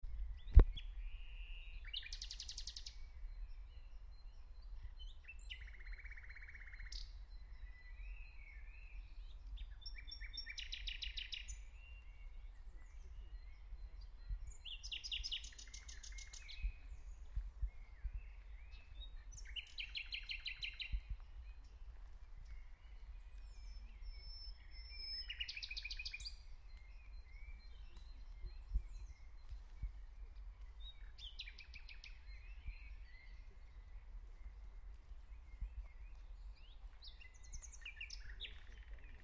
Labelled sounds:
Common Nightingale (Luscinia megarhynchos)
- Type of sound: song
- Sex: male
- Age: adult
- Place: Uppsala, Uppsala, Uppsala län, Sweden
- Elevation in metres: 30
- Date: 2021-05-15 11:05